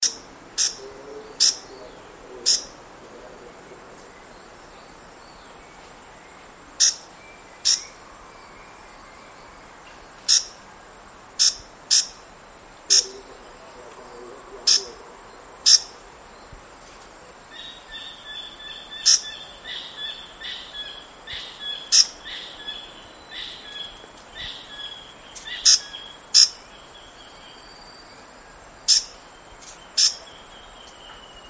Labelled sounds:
Mountain Tailorbird (Phyllergates cucullatus)
- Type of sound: call
- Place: Gunung Gede National Park, Java, Indonesia
- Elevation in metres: 1800
- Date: 2015-10-24 07:30